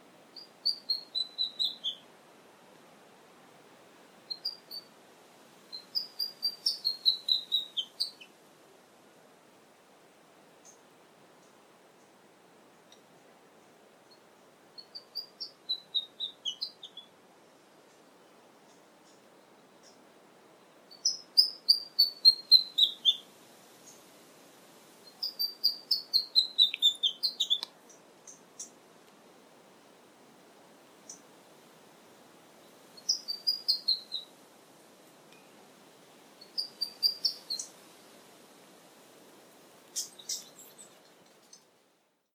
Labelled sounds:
Olive Sunbird (Cyanomitra olivacea)
- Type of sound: song